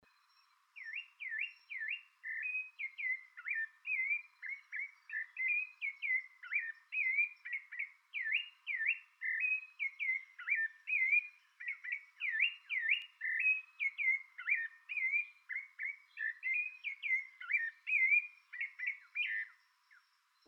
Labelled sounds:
Rufous-bellied Thrush (Turdus rufiventris)
- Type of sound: song
- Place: Rio Preto, Itanhaém, São Paulo, Brazil
- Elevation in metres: 20
- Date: 2016-09-12 06:00